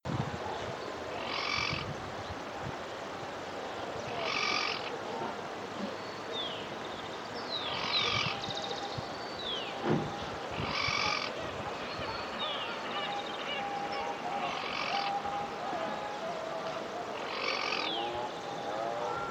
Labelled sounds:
Ecuadorian Rail (Rallus aequatorialis)
- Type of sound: call
- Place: Lago San Pablo, Otavalo, Imbabura, Ecuador
- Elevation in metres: 2300
- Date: 2011-02-04 15:45
- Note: Not 100% sure about this. It came from the reed and we saw Ecuadorian Rails at that spot so likely that species